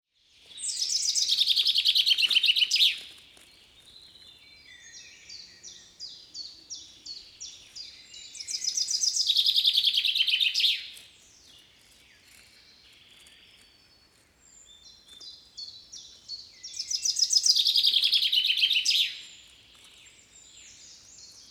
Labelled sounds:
Common Chaffinch (Fringilla coelebs)
- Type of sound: song
- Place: Pidhirne, Irshavs'kyi district, Zakarpattia Oblast, Ukraine
- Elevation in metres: 850
- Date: 2023-05-05 08:25